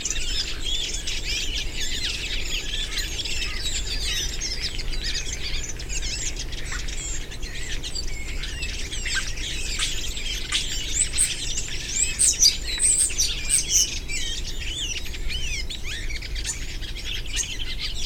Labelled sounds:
Redwing (Turdus iliacus)
- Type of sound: call